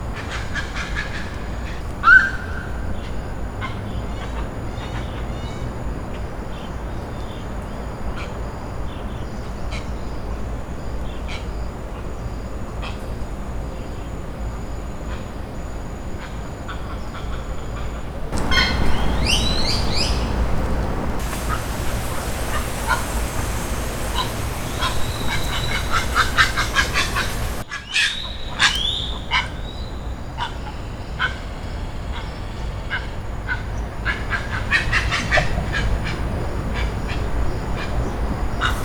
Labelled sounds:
Yellow-crowned Night Heron (Nyctanassa violacea)
- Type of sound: call
- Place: Costa del Este, near Panama City, Panama
- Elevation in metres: 0
- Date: 2018-10-21 08:37
- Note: Two adults calling from some nearby trees. Recording edited for length